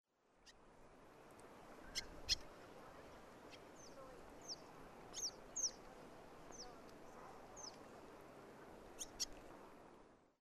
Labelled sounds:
Welcome Swallow (Hirundo neoxena)
- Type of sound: call
- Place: Cairns, Queensland, Australia
- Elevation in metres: 0
- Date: 2015-08-20 18:00